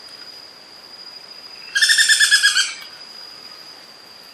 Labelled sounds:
Sepia-capped Flycatcher (Leptopogon amaurocephalus)
- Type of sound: song
- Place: Taquaral de Goiás, Taquaral de Goiás, Goiás, Brazil
- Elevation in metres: 750
- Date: 2021-12-17 7:04